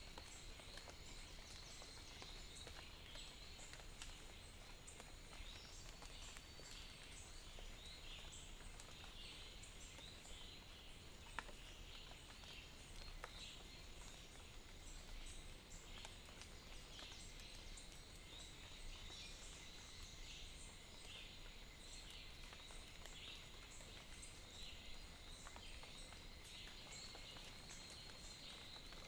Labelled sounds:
Broad-winged Hawk (Buteo platypterus)
- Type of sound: call